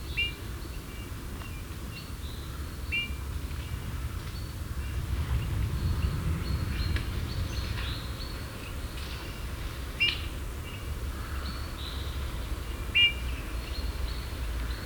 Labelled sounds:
Eurasian Bullfinch (Pyrrhula pyrrhula)
- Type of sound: call